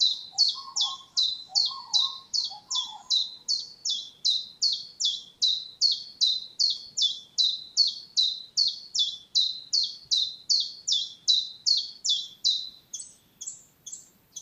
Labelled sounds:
Common Chiffchaff (Phylloscopus collybita)
- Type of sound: song